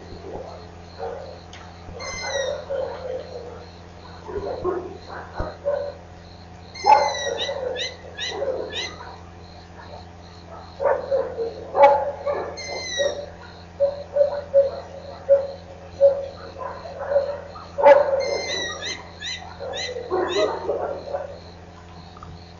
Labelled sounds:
Long-eared Owl (Asio otus)
- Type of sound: begging call